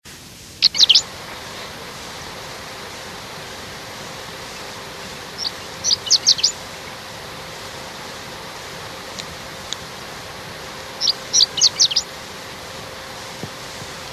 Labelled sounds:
Correndera Pipit (Anthus correndera)
- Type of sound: song
- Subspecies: calcaratus
- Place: Cusco: Laguna Pampamarca (Tungasuca), Peru
- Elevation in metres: 3700
- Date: 1983-12-15